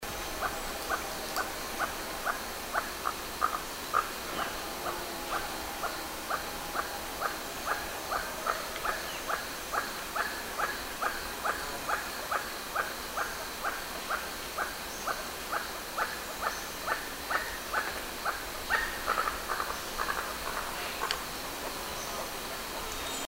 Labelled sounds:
Emerald Toucanet (Aulacorhynchus prasinus)
- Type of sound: call
- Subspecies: virescens
- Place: Guatemala Finca Las Nubes, overlook 1, Guatemala
- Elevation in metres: 1600
- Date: 2013-03-07 11:00